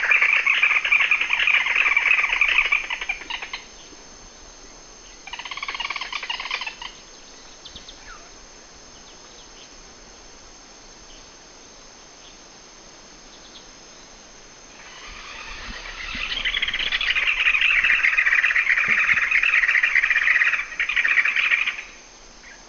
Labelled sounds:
White-headed Wood Hoopoe (Phoeniculus bollei)
- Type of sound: call
- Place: Bufumbira (near Kisoro), Kisoro, Western Region, Uganda
- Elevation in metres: 1900
- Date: 2018-07-14 00:00